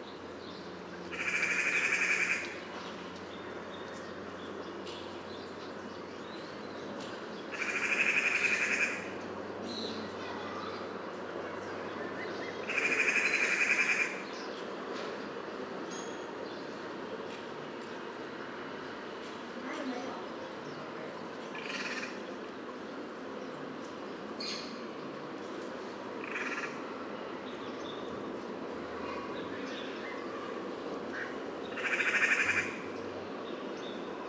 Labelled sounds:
Grey Treepie (Dendrocitta formosae)
- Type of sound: song